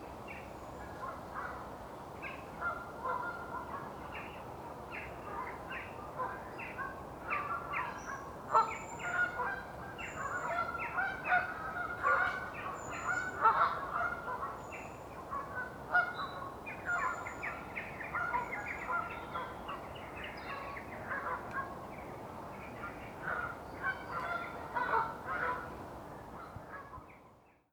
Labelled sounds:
Canada Goose (Branta canadensis)
- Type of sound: call